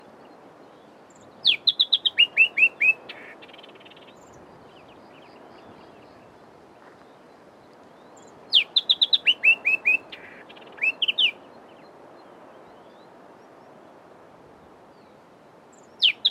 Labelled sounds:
Chestnut-vented Warbler (Curruca subcoerulea)
- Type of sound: song
- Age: adult
- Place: Aberdeen Plain, Western District, Eastern Cape, South Africa
- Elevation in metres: 440
- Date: 2020-02-09 07:00
- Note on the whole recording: Bird heard singing from a thick bush in a drainage line in the early morning in mid summer